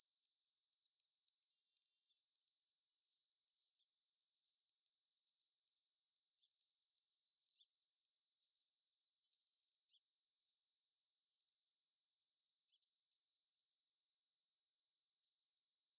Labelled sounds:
Chipping Sparrow (Spizella passerina)
- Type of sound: call
- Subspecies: mexicana
- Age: adult, juvenile
- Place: Erongarícuaro, Michoacán, Mexico
- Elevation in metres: 2000
- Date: 2020-07-11 07:30